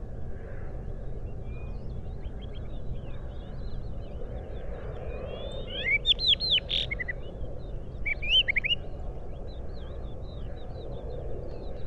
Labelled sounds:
Dupont's Lark (Chersophilus duponti)
- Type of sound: song